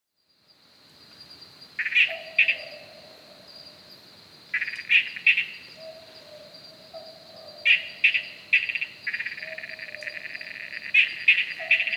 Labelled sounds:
Leaf Green Tree Frog (Ranoidea phyllochroa)
- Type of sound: advertisement call
- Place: Gunderman, Central Coast Council, New South Wales, Australia
- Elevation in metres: 30
- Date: 2017-10-11 22:30